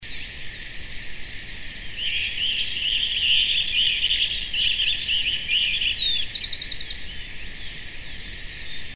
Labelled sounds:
Yellow-bellied Elaenia (Elaenia flavogaster)
- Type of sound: song
- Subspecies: flavogaster
- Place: Villa de Leyva, Boyaca, Colombia
- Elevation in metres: 2150
- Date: 2000-05-19 07:30